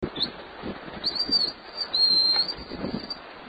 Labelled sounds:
White-naped Xenopsaris (Xenopsaris albinucha)
- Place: Brazil JUAZEIRO-BA - FAZENDA LAJES, Brazil
- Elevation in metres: 420
- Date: 2010-01-05 15:00